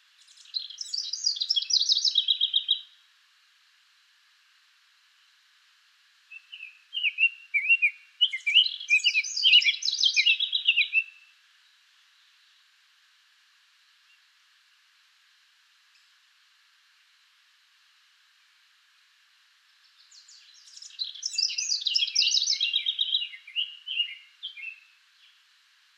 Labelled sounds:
Summer Tanager (Piranga rubra)
- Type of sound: song